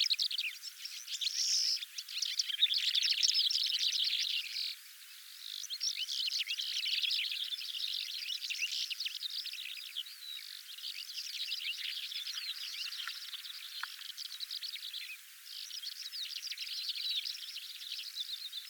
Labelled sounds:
Calandra Lark (Melanocorypha calandra)